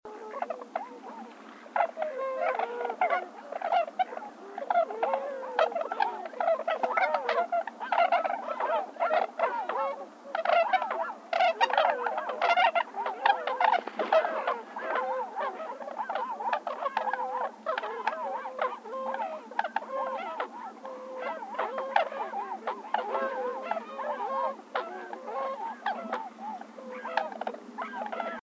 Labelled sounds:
Tundra Swan (Cygnus columbianus)
- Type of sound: call
- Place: Whitesbog, NJ, United States
- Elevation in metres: 5
- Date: 2011-03-14
- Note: bugle